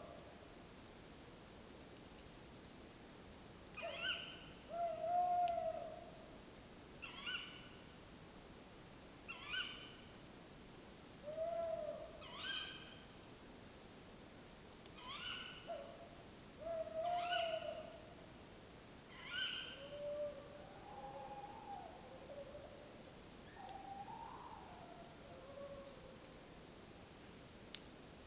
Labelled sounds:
Tawny Owl (Strix aluco)